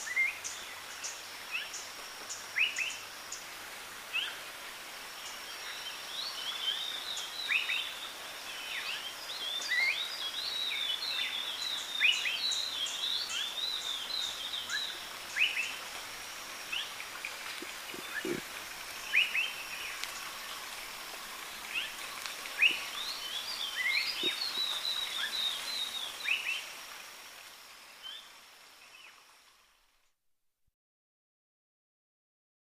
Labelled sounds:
Yellow-browed Bulbul (Acritillas indica)
- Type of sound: song